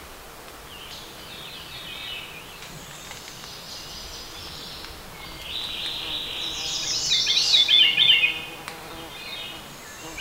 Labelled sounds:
Veery (Catharus fuscescens)
- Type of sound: song